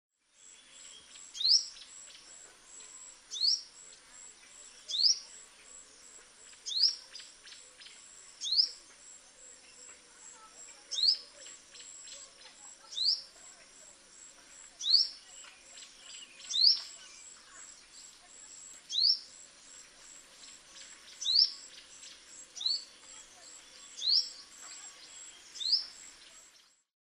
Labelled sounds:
Collared Sunbird (Hedydipna collaris)
- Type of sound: call
- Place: Ebekawopa (Abrafo)--"stingless bee center" forest patch, Ghana
- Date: 2022-03-28 08:00